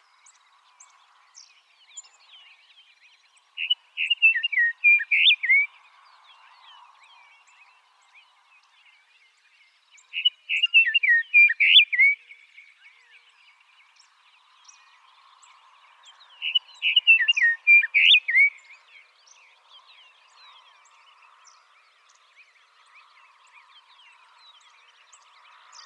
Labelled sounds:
Scott's Oriole (Icterus parisorum)
- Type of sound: dawn song